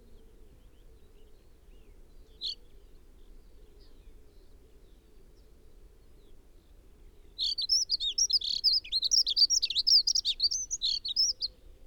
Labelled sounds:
Dunnock (Prunella modularis)
- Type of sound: song